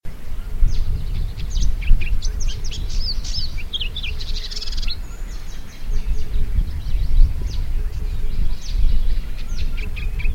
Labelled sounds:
Blunt-winged Warbler (Acrocephalus concinens)
- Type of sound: song
- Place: Hunan province Hu Ping Shan, China
- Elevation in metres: 1800
- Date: 2010-05-24